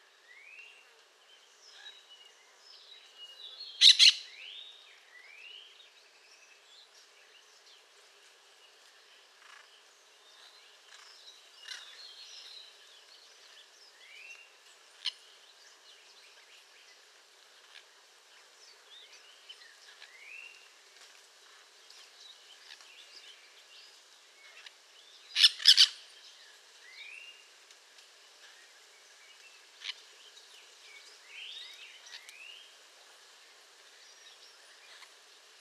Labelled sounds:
Orange-fronted Parakeet (Eupsittula canicularis)
- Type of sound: call